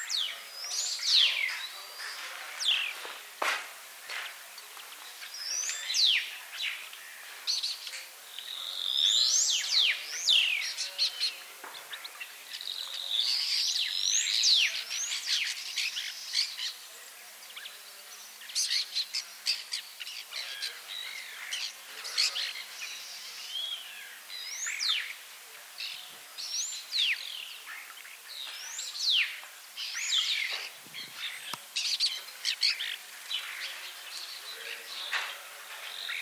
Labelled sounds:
Lesser Kestrel (Falco naumanni)